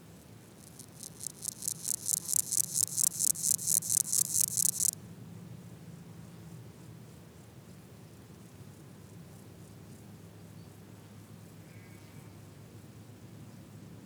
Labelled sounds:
Meadow Grasshopper (Pseudochorthippus parallelus)
- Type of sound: calling song